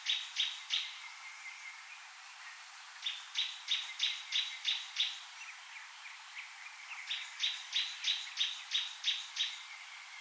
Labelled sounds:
Grey-backed Camaroptera (Camaroptera brevicaudata)
- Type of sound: call